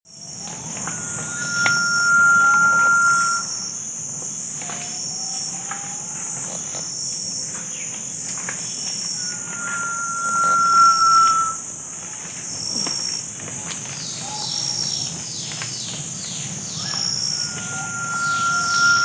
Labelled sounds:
Rail-babbler (Eupetes macrocerus)
- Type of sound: song
- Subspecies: macrocerus
- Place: Johor, Panti Forest Reserve, Bunker Trail, Malaysia
- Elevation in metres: 30
- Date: 2015-05-17 07:30